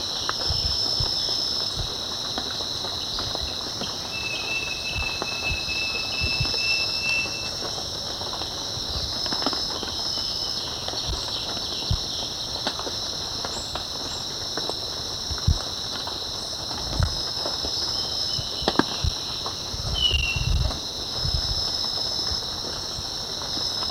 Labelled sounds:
Wing-banded Wren (Microcerculus bambla)
- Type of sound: song
- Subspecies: albigularis
- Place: Napo: El Para, E of Archidona, Ecuador
- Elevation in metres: 810
- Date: 2002-07-23 12:00